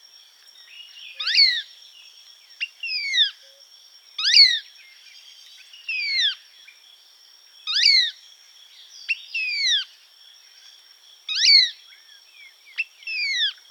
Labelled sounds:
Maranon Spinetail (Synallaxis maranonica)
- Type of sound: song